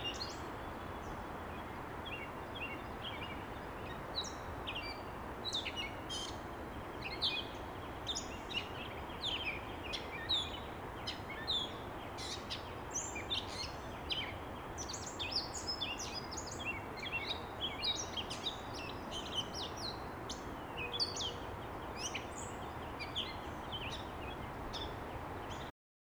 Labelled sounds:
Grey Catbird (Dumetella carolinensis)
- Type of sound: song